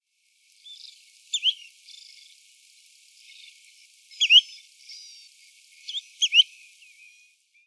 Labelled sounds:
Spotted Redshank (Tringa erythropus)
- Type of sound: call
- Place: Germany Helmsand, Elpersbuettel, Dithmarschen, Germany
- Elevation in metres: 0
- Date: 2012-09-09